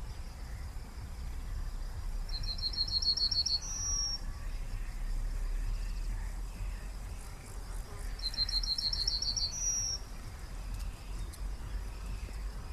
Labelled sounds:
Yellowhammer (Emberiza citrinella)
- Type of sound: song